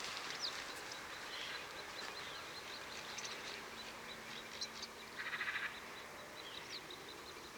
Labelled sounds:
Western Yellow Wagtail (Motacilla flava)
- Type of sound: flight call
- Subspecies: flava
- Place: Aérodrome de Toussus-le-Noble (near Toussus-le-Noble), Yvelines, Île-de-France, France
- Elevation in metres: 150
- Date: 2022-08-20 07:00